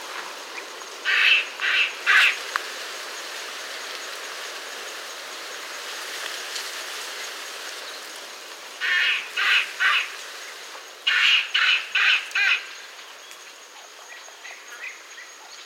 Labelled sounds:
Broad-billed Roller (Eurystomus glaucurus)